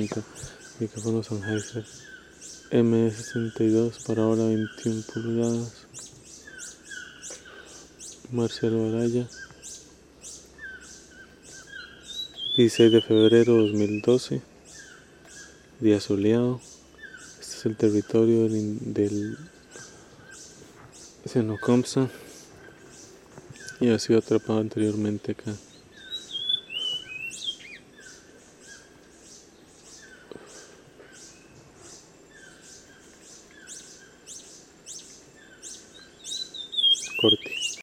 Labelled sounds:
Indigotykknebb (Cyanocompsa cyanoides)
- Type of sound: song